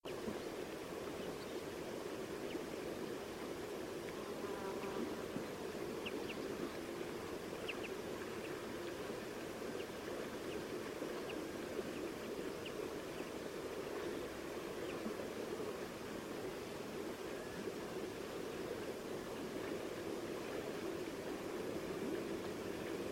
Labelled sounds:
Common Chaffinch (Fringilla coelebs)
- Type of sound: call
- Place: Landsort, Sweden
- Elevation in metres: 15
- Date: 2012-08-28